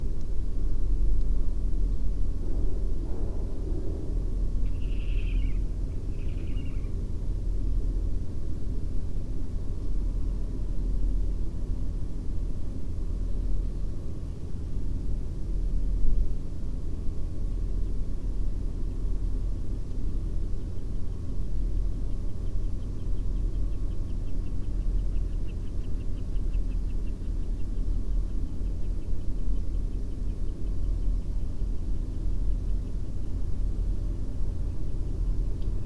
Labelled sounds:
Water Rail (Rallus aquaticus)
- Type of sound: nocturnal flight call
- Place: Rosslare Harbour, Wexford, County Wexford, Ireland
- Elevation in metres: 20
- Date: 2022-05-14 01:30